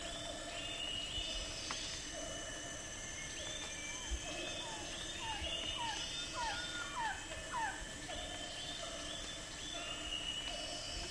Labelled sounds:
Red-naped Trogon (Harpactes kasumba)
- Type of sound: song
- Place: Sumatra, Way Kambas, Indonesia
- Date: 2002-04-28
- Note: Previously published on AVoCet as AV5193. Certainty: 100%. ID determined by: not specifically indicated, but seen shortly afterwards at least; matches XC cuts. GPS: GeoHack